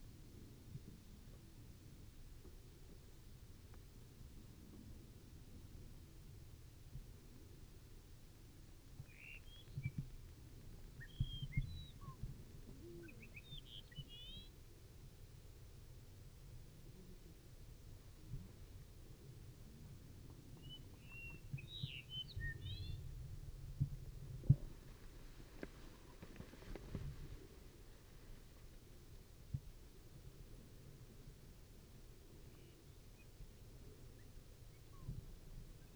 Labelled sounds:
Dupont's Lark (Chersophilus duponti)
- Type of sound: song